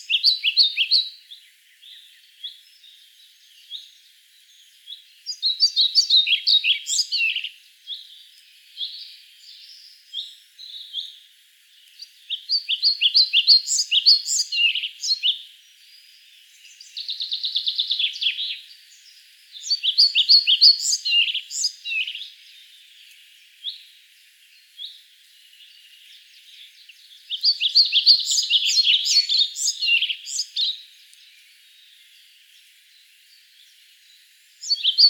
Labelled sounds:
European Pied Flycatcher (Ficedula hypoleuca)
- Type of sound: song